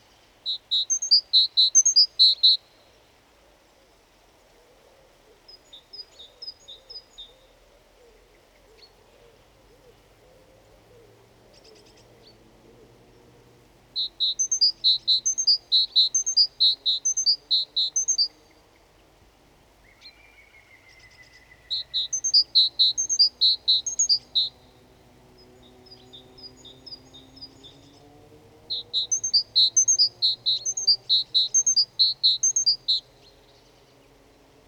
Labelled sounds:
Great Tit (Parus major)
- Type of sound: song